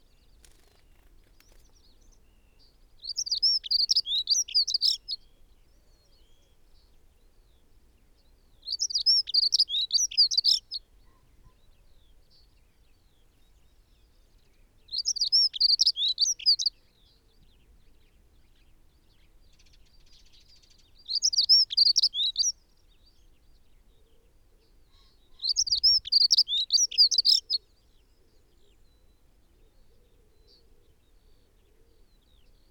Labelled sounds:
Dunnock (Prunella modularis)
- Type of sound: song